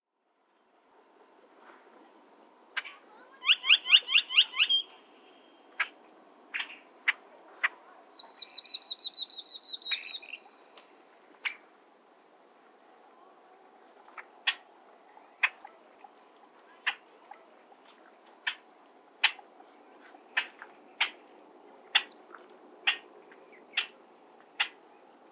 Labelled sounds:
Great-tailed Grackle (Quiscalus mexicanus)
- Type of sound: call
- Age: adult
- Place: Santa Margarita Lake, San Luis Obispo, California, United States
- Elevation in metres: 400
- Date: 2020-02-09 10:37
- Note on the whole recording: Recorded with Sennheiser ME 62 mic, in a 24 inch Roché Parabola, with a Marantz PMD 661 digital recorde